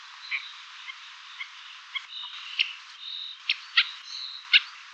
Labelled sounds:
Marsh Warbler (Acrocephalus palustris)
- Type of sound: call
- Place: Gemeinde Andau, Neusiedl am See, Burgenland, Austria
- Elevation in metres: 120
- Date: 2019-06-21 16:30